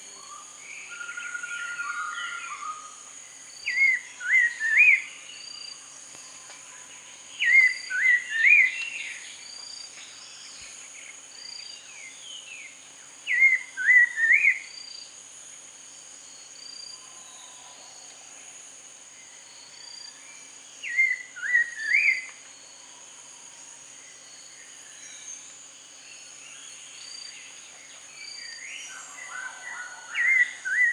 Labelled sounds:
Abbott's Babbler (Malacocincla abbotti)
- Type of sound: song